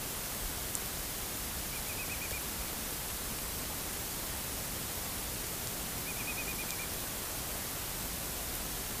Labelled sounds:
Eurasian Whimbrel (Numenius phaeopus)
- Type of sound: call, flight call, nocturnal flight call
- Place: Filey, North Yorkshire, England, United Kingdom
- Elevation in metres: 40
- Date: 2022-05-08 00:25